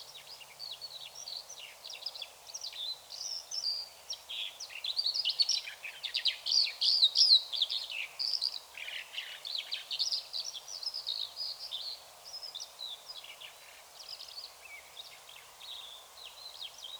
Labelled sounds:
Eurasian Skylark (Alauda arvensis)
- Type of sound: song
- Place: Hov, Uppsala, Uppsala län, Sweden
- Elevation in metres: 30
- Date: 2024-03-07 11:40